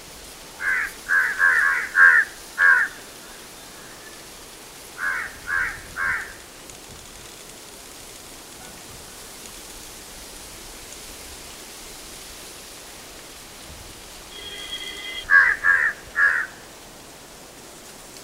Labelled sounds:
Indian Jungle Crow (Corvus culminatus)
- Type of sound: call